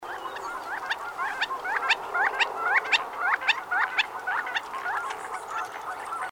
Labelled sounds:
Gambel's Quail (Callipepla gambelii)
- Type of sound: call
- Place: United States Henderson Bird Viewing Preserve, Henderson, Nevada, United States
- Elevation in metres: 500
- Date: 2013-02-09 07:15